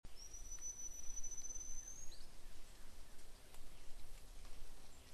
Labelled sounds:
Hazel-fronted Pygmy Tyrant (Pseudotriccus simplex)
- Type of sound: song
- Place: Miguelito Pipeline Rd., Cochabamba dept., Bolivia
- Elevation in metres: 1700
- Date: 2016-09-12 11:30